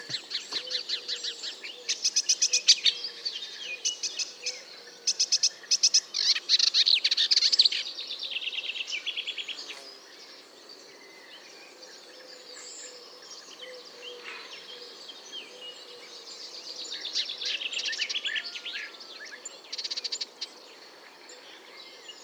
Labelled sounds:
Melodious Warbler (Hippolais polyglotta)
- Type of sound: song
- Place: Saint-Michel-en-Brenne, Indre, Centre-Val de Loire, étang Gorgeat, France
- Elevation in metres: 100
- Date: 2021-06-13 08:36